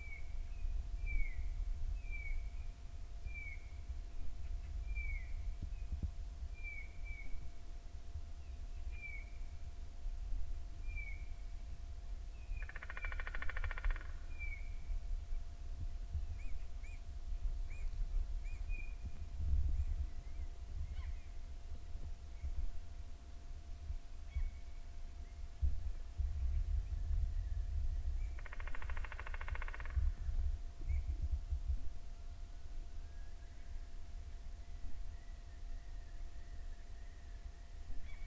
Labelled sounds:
Eurasian Three-toed Woodpecker (Picoides tridactylus)
- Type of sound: drumming